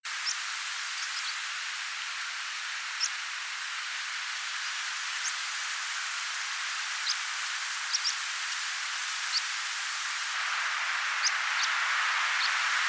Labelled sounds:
Meadow Pipit (Anthus pratensis)
- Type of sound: flight call
- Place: Gedser, Kroghage, Denmark
- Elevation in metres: 3
- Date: 2017-11-04 09:36
- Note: Call of birds (two individuals) on migration. Filtering option 'high pass' used in Audacity. In addition, a volume increase applied